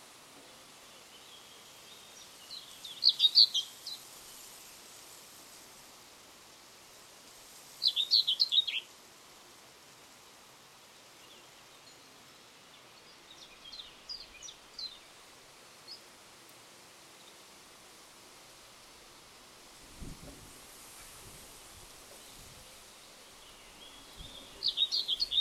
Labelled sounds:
Common Whitethroat (Curruca communis)
- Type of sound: song